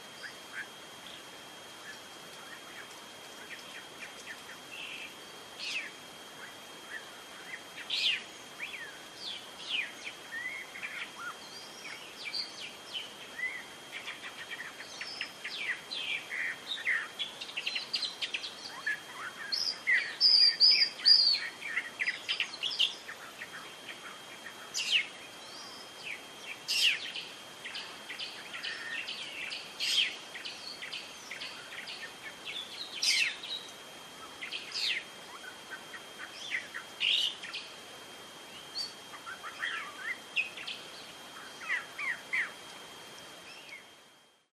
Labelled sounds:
Long-tailed Mockingbird (Mimus longicaudatus)